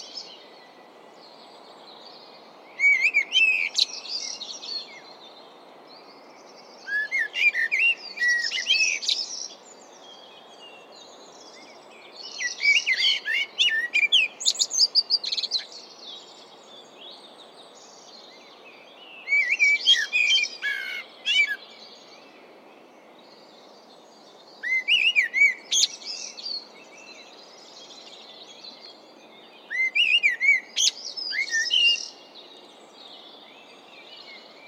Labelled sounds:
Common Blackbird (Turdus merula)
- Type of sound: song